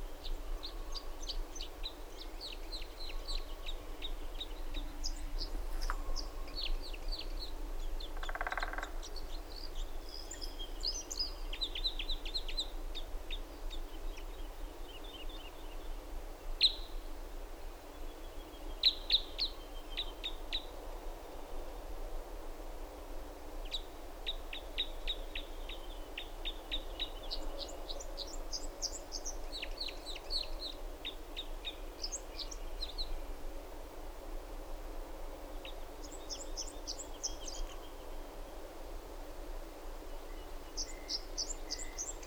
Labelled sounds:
Red Crossbill (Loxia curvirostra)